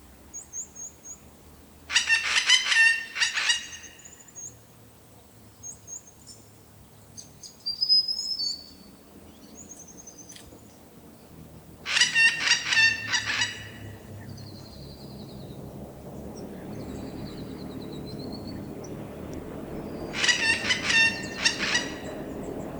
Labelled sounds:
Black Currawong (Strepera fuliginosa)
- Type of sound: call
- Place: Moina, Kentish Council, Tasmania, Australia
- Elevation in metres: 600
- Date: 2017-03-11 17:55